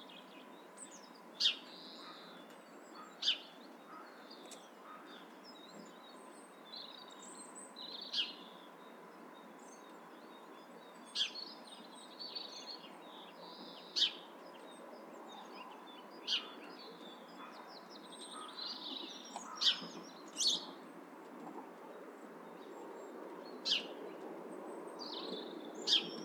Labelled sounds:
House Sparrow (Passer domesticus)
- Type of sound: call